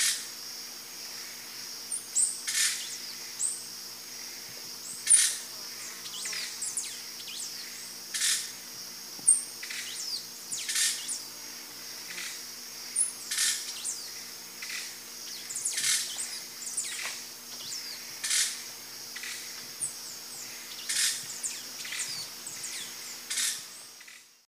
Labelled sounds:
Blue Dacnis (Dacnis cayana)